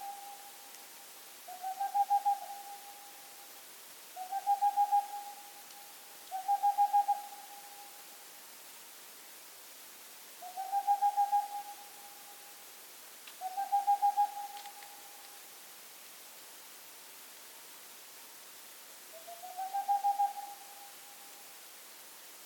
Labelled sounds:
Boreal Owl (Aegolius funereus)
- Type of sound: song